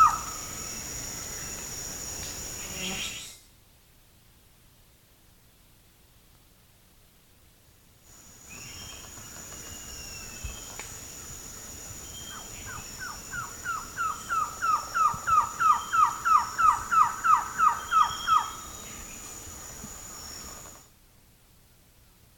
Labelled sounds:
Green-backed Trogon (Trogon viridis)